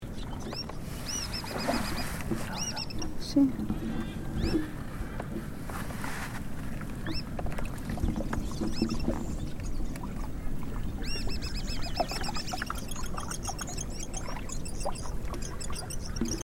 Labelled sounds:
Rock Pratincole (Glareola nuchalis)
- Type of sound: song
- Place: Mbam et Djerem National Park, Sanaga river, near to the WCS research station for Chimpanzee studies, Cameroon
- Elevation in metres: 700
- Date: 2019-03-04 16:00
- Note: Same flock as XC465352 but 2 minutes later